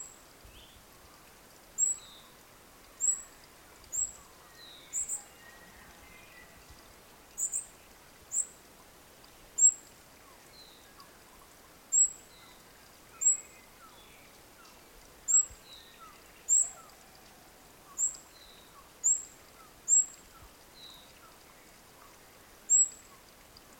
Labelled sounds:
Goldcrest (Regulus regulus)
- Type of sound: call